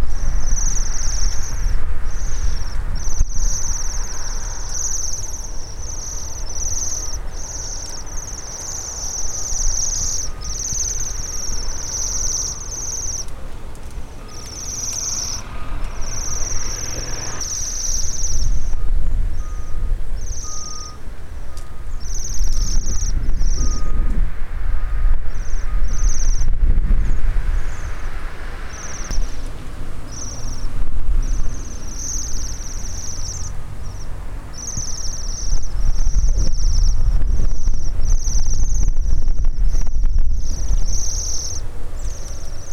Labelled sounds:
Bohemian Waxwing (Bombycilla garrulus)
- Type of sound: call